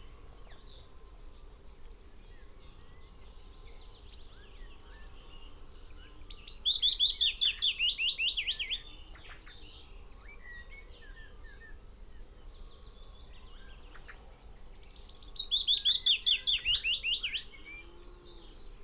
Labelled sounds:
Willow Warbler (Phylloscopus trochilus)
- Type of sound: song